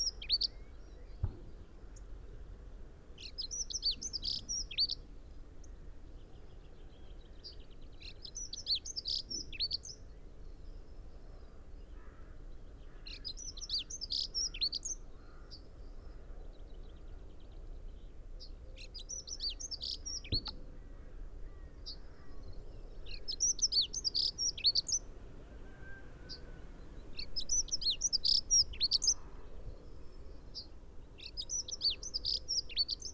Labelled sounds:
Dunnock (Prunella modularis)
- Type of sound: song